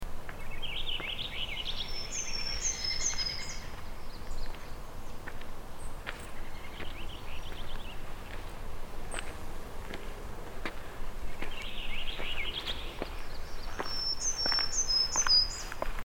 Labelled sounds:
Townsend's Warbler (Setophaga townsendi)
- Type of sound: song
- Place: Broom Hill, Sooke, Vancouver Island, BC, Canada
- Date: 2013-04-25 12:26
- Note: buzzes only Recorded on a Marantz PMD661 recorder using a Sennheiser ME66 microphone